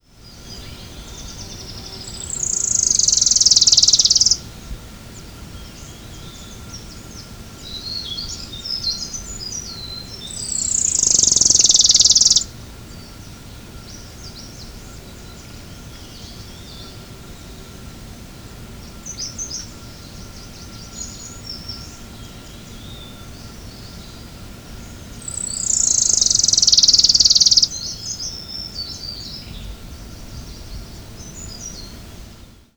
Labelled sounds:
Buff-barred Warbler (Phylloscopus pulcher)
- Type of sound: song
- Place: Ang Ka Summit Trail, Doi Inthanon National Park, Thailand
- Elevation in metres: 2600
- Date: 1991-03-23